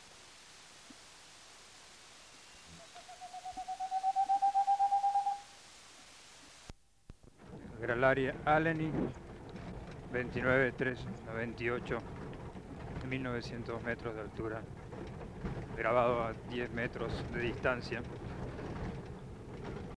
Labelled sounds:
Moustached Antpitta (Grallaria alleni)
- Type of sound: song